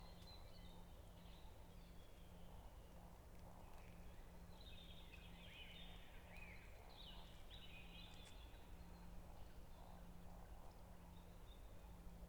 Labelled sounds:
Eurasian Woodcock (Scolopax rusticola)
- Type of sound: song
- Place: Sala Municipality, Västmanlands län, Sweden
- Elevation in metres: 70
- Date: 2018-04-29 03:30
- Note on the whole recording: Roding bird passes the microphones at approximately 01:00, 03:00 and 05:00. Recorded with a pair of Rode NT1As (ORTF) to SD Mixpre3. The clip is not filtered or edited